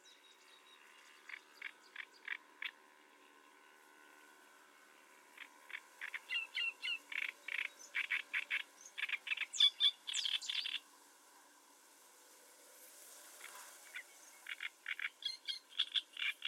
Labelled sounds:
Great Reed Warbler (Acrocephalus arundinaceus)
- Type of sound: song